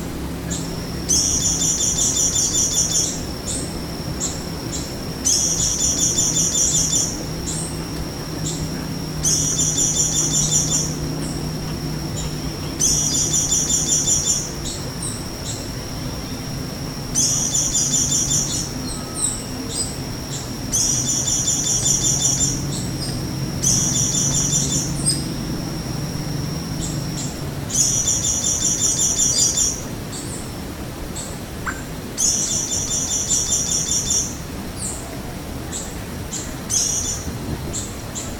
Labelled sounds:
White-throated Hummingbird (Leucochloris albicollis)
- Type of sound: song